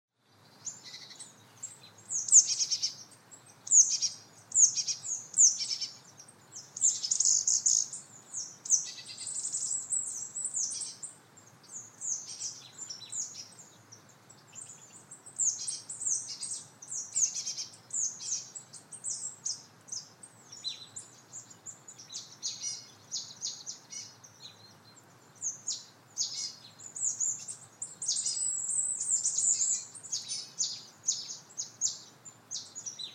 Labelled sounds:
Marsh Tit (Poecile palustris)
- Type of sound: call
- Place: Gamla Uppsala, Uppland, Sweden
- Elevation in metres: 50
- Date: 2011-09-03 10:45
- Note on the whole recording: Three birds making a bit of a fuzz, they were constantly flying around and chasing each other, and very vocal. All the different calls are made by the marsh tits, otherwise there is only a distant blue tit audible a few times. Same birds on XC87145-XC87147